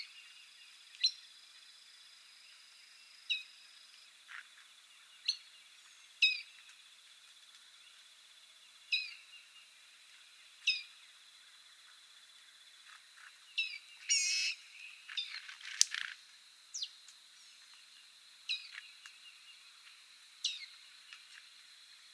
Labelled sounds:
Blue-grey Gnatcatcher (Polioptila caerulea)